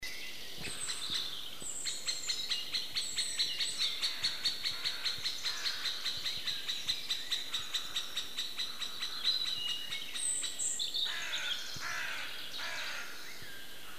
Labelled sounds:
Middle Spotted Woodpecker (Dendrocoptes medius)
- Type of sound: call
- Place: Elzetterbosch, Vijlen, Zuid-Limburg, Netherlands
- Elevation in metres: 200
- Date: 2009-04-02 09:00